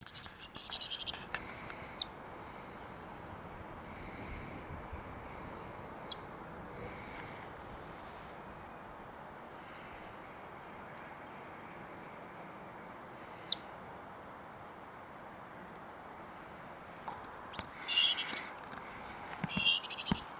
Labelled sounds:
Eastern Phoebe (Sayornis phoebe)
- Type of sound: call
- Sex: male
- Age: adult
- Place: Harrison Township (near Harrison), Hamilton County, Ohio, United States
- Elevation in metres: 170
- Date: 2022-03-23 11:58
- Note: Bird giving chirp and chatter calls while apparently selecting a nest site on the ledge of a building where these birds have nested in previous years